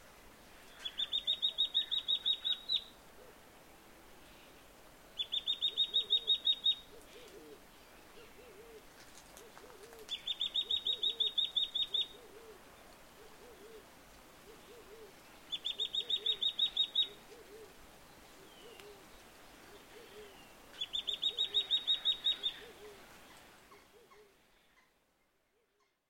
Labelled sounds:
Gabar Goshawk (Micronisus gabar)
- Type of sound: call
- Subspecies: niger
- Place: Île du Lamantin, Parc du W, Niger
- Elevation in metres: 180
- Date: 2018-12-10 11:00